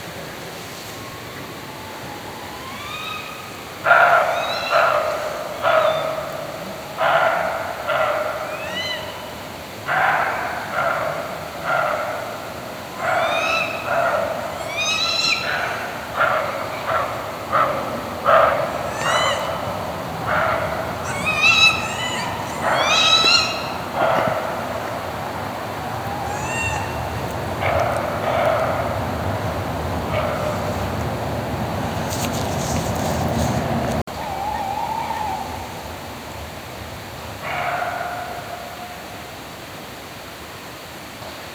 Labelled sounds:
Tawny Owl (Strix aluco)
- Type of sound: call, song
- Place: Lesopark (near Bratislava), Bratislava III, Bratislava Region, Slovakia
- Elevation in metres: 260
- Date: 2020-04-21
- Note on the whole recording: an edge of meadow and forest, no editing, more individuals, probably juveniles